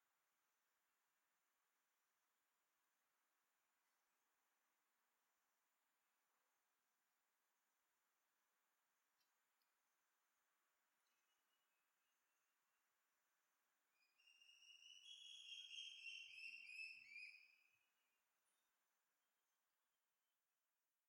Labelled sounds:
Senegal Thick-knee (Burhinus senegalensis)
- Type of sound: song